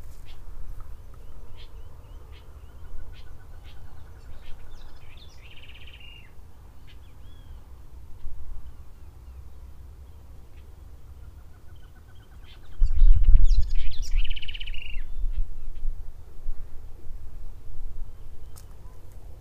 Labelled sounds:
House Wren (Troglodytes aedon)